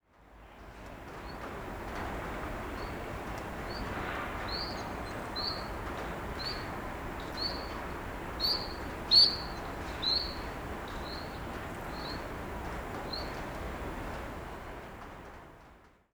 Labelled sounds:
White-rumped Munia (Lonchura striata)
- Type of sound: call, flight call
- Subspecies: swinhoei
- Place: Tianlin Community, Shanghai, China
- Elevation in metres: 10
- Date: 2022-12-03 10:10